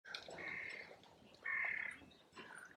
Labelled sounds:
Hooded Crow (Corvus cornix)
- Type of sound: song
- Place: Brissago, Locarno, Ticino, Switzerland
- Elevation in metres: 220
- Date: 2017-06-26 08:30